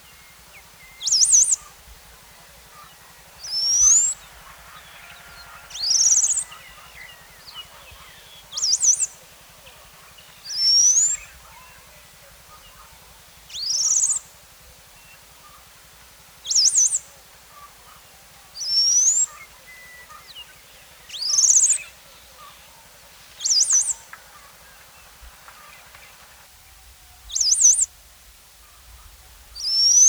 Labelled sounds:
Grey-winged Inca Finch (Incaspiza ortizi)
- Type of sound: song